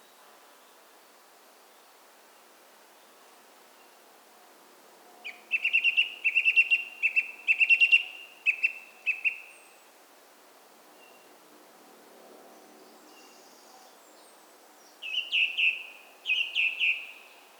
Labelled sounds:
Song Thrush (Turdus philomelos)
- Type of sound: song